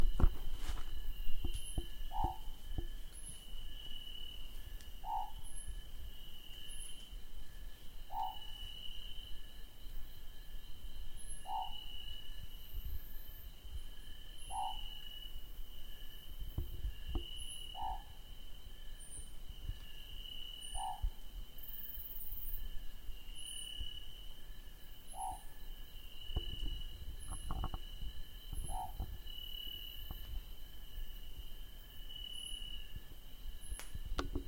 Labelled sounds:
Long-whiskered Owlet (Xenoglaux loweryi)
- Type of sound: song
- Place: Peroles, La Esperanza, Yambrasbamba district, Amazonas, Peru
- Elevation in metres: 2060
- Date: 2014-08-20 22:30
- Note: The individual began to vocalise high in the undergrowth, approximately 8 meters. It came closer to the source of the recorded call. It then stopped singing as it began to fly. It was possible to softly here the sound of its flight. The area is characterised by humid montane forest vegetation with a predominance of rocks on slopes